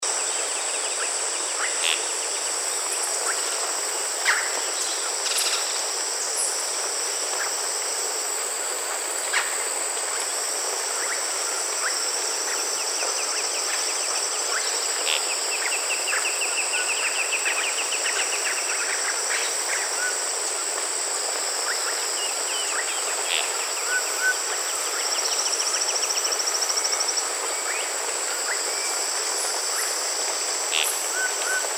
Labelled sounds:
Black-tailed Tityra (Tityra cayana)
- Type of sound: call
- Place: Sacha Lodge, Sucumbios, Ecuador
- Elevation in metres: 240
- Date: 2016-02-18 11:00
- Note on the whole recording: Natural vocalizations from a female in crown of dead tree, about 20m up, in transitional humid lowland forest